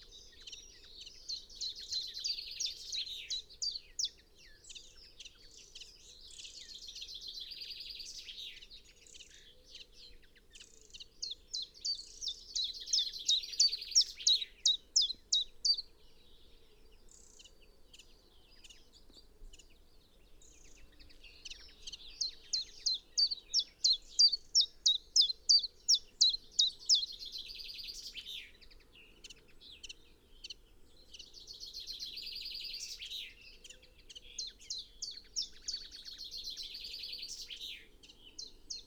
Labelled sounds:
Common Chiffchaff (Phylloscopus collybita)
- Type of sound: song